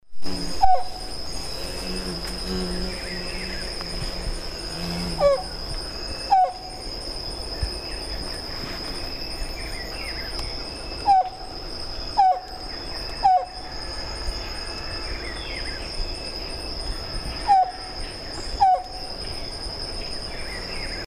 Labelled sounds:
Amazonian Antpitta (Hylopezus berlepschi)
- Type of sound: song
- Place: Parauapebas, Para, Brazil
- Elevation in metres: 280
- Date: 2012-02-06 08:30